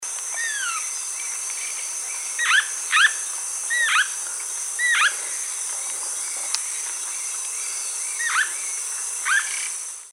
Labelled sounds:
Bluish-slate Antshrike (Thamnomanes schistogynus)
- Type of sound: call
- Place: Reserva Extrativista Alto Juruá. Lago Ceará, Brazil
- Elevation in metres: 220
- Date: 1999-09-23 11:08
- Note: terra firme forest - male seen well - no black on throat